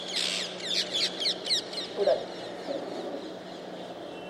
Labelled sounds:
Rose-ringed Parakeet (Psittacula krameri)
- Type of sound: call
- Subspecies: manillensis
- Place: Kothrud, Pune, Maharashtra, India
- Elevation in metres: 600
- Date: 2011-01-18 10:37